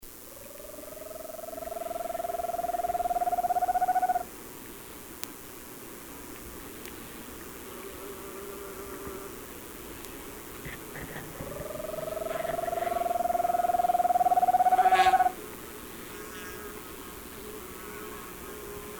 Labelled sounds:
Undulated Antpitta (Grallaria squamigera)
- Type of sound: song
- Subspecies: squamigera
- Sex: male
- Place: Loja: páramo of Cordillera Las Lagunillas, Ecuador
- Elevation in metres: 3650
- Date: 1992-11-09